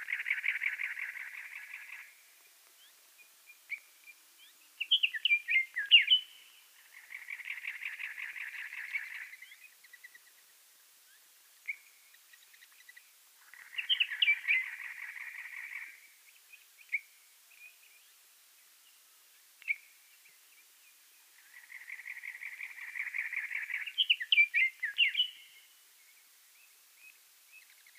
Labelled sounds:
Scott's Oriole (Icterus parisorum)